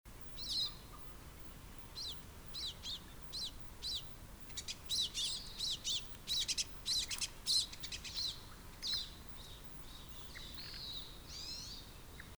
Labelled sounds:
Pine Siskin (Spinus pinus)
- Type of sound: Call
- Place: Lake McDaniel, Yakima Co., WA, United States
- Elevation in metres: 1064
- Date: 2009-08-16 7:20